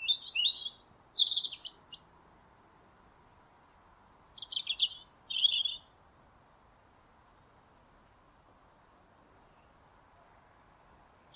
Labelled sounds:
European Robin (Erithacus rubecula)
- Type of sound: song